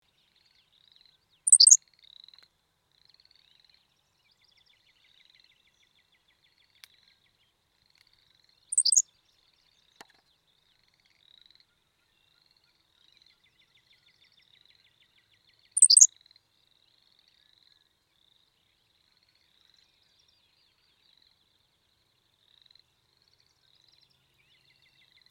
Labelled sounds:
Henslow's Sparrow (Centronyx henslowii)
- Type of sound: song
- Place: Murphy-Hanrehan Park Reserve, Dakota, Minnesota, United States
- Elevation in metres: 300
- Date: 2014-05-25 08:30
- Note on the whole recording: Third individual singing from a grass perch at the edge of the trail. Bird did not move as I approached and passed within ~3m. Recording distance 5m. Recorded with parabolic reflector and Sony PCM-M10